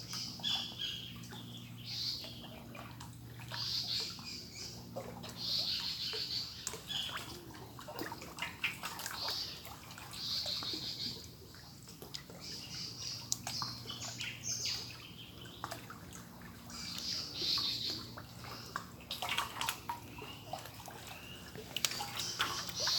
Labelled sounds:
Broad-billed Flycatcher (Myiagra ruficollis)
- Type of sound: song